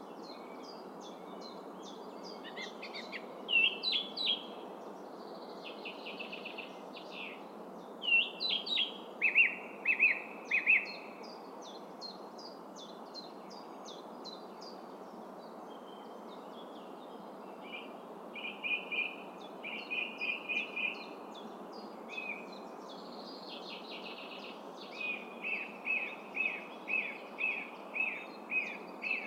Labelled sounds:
Song Thrush (Turdus philomelos)
- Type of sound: song